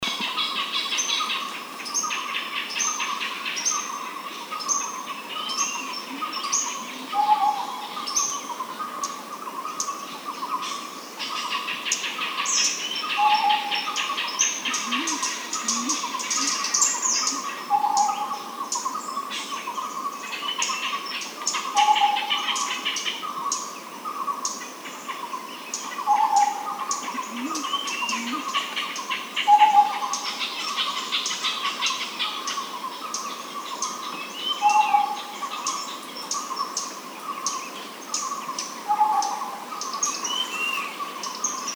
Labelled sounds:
Fire-breasted Flowerpecker (Dicaeum ignipectus)
- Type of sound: call
- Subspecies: cambodianum
- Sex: male
- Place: Bokor National Park, Kampot Province, Cambodia
- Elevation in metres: 950
- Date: 2013-03-01 07:13
- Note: In good quality montane forest canopy. Different bird to XC157229. The various short high-pitched notes through this cut are made by the flowerpecker